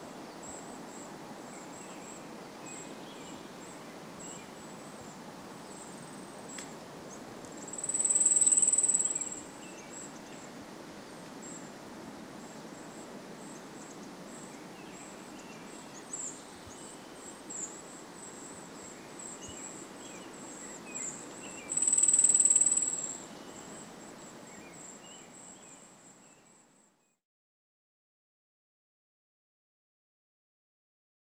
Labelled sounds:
Blackpoll Warbler (Setophaga striata)
- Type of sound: song